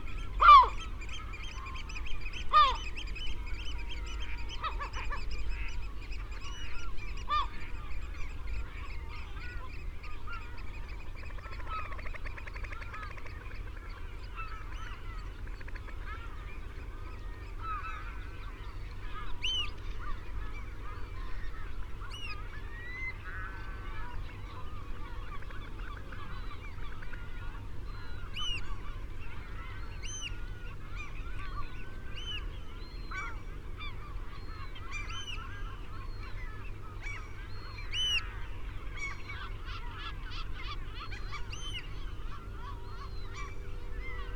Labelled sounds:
Eurasian Oystercatcher (Haematopus ostralegus)